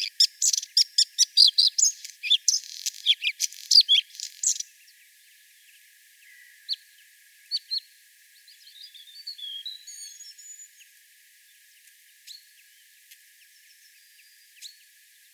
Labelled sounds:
Bluethroat (Luscinia svecica)
- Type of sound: song